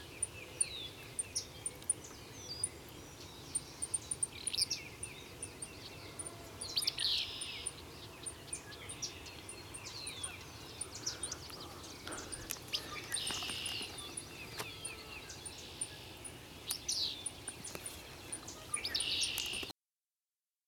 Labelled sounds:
Willow Flycatcher (Empidonax traillii)